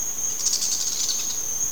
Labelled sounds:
Mottled Spinetail (Telacanthura ussheri)
- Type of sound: call
- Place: Ukami Forest, Udzungwa Mts, Iringa Region, Tanzania
- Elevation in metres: 1050
- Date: 2003-01-24 00:00
- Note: Was sitting on a huge rock (lowland tropical evergreen to semi evergreen forest) overlooking a shallow gorge watching (and recording) a feeding party - when suddenly a large size spinetail thunders through and vanish deeper into the forested gorge - possible to a nesting tree. Took some time to set the ID as the views were at best very brief. So calls are flight calls. Time of the day is early morning